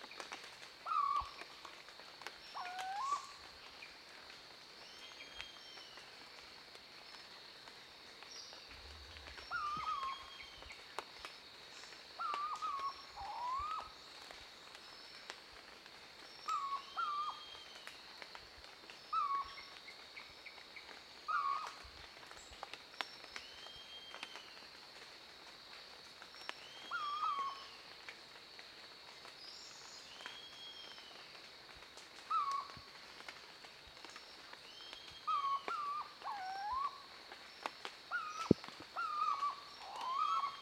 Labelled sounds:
Purple-throated Fruitcrow (Querula purpurata)
- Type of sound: song